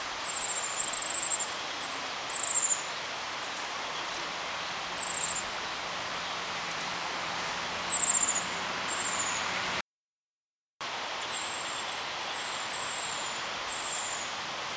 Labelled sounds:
Black-throated Bushtit (Aegithalos concinnus)
- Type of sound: call
- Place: Wuling, Taiwan
- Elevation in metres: 1900
- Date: 2020-06-21 08:30